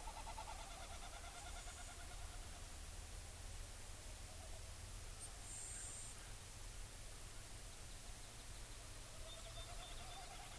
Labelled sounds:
Wilson's Snipe (Gallinago delicata)